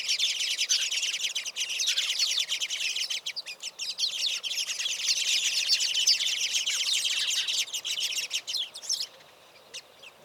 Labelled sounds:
Spanish Sparrow (Passer hispaniolensis)
- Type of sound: call